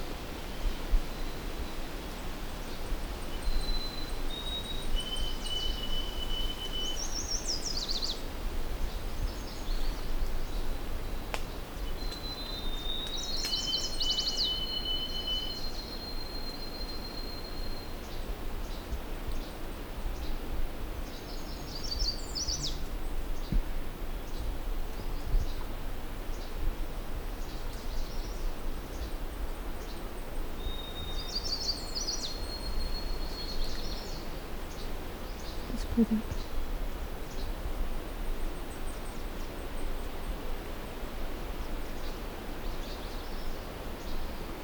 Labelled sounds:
White-throated Sparrow (Zonotrichia albicollis)
- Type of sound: song